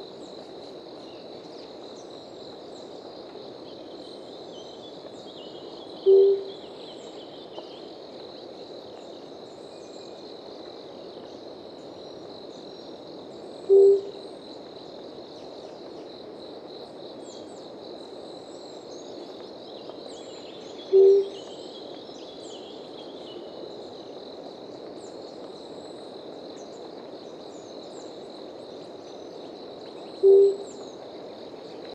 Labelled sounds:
Amethyst Brown Dove (Phapitreron amethystinus)
- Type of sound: song